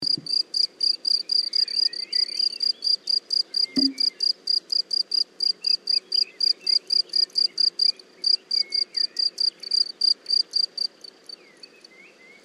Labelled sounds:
Field Cricket (Gryllus campestris)
- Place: Ne (near Arzeno), Città Metropolitana di Genova, Liguria, Italy
- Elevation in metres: 600
- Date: 2023-06-09 13:30